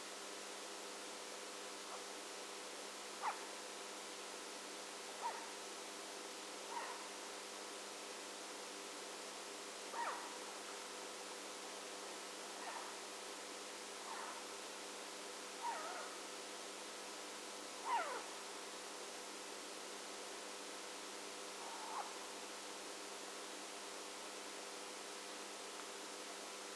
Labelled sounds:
Boreal Owl (Aegolius funereus)